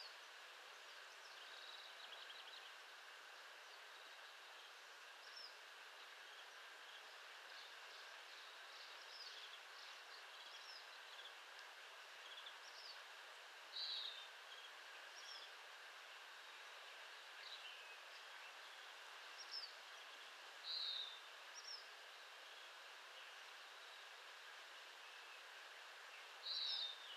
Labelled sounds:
Eared Quetzal (Euptilotis neoxenus)